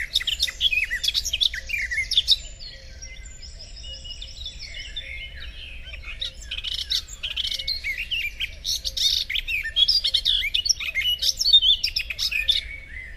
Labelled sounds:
Garden Warbler (Sylvia borin)
- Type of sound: song